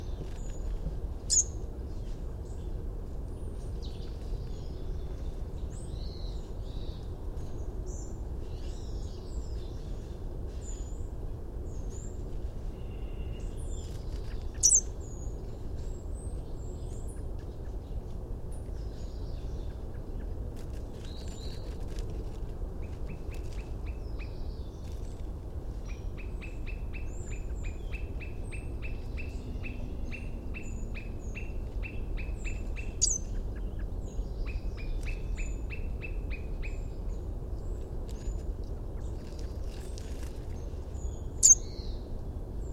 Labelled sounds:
Red Warbler (Cardellina rubra)
- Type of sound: call
- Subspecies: rubra
- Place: Mex DF entrance Desierto de los Leones, Mexico
- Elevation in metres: 2900
- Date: 2017-01-11 08:00